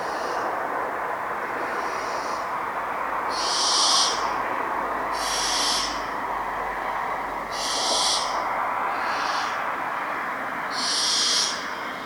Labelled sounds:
Western Barn Owl (Tyto alba)